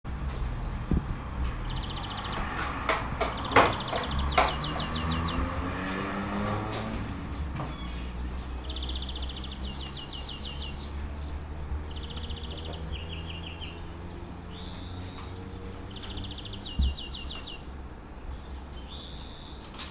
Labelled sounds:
European Greenfinch (Chloris chloris)
- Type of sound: song
- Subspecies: aurantiiventris
- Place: sevilla, andalucía, Spain
- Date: 2014-06-25